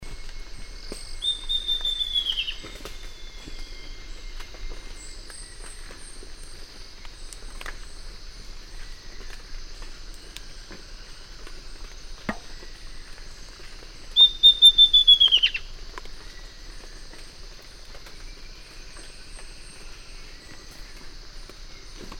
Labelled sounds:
Southern Chestnut-tailed Antbird (Sciaphylax hemimelaena)
- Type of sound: call, song
- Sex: male
- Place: Rio Javarí, AM. Reserva Natural Palmarí, Brazil
- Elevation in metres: 80
- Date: 2003-09-19 06:25
- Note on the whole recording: terra firme forest - at tree fall